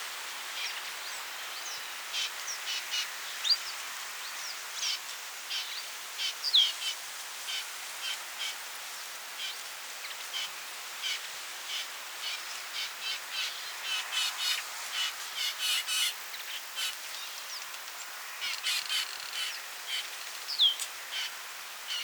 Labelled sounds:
Common Linnet (Linaria cannabina)
- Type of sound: call